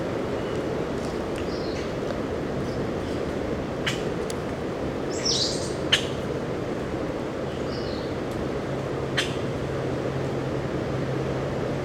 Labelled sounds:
Lesser Greenlet (Pachysylvia decurtata)
- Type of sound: call